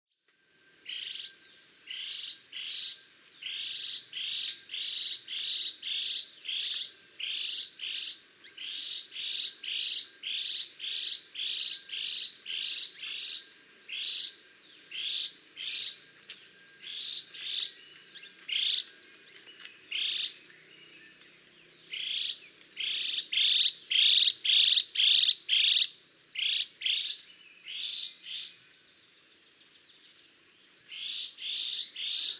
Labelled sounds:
Buff-breasted Babbler (Pellorneum tickelli)
- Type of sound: call
- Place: Golfcourse area. Fraser's Hill (Bukit Fraser), Pahang, Malaysia
- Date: 2014-05-29 07:30